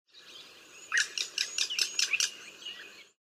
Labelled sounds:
Black-backed Puffback (Dryoscopus cubla)
- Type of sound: call
- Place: Cheetah Inn area, Hoedspruit, Limpopo, South Africa
- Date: 2013-02-12 07:00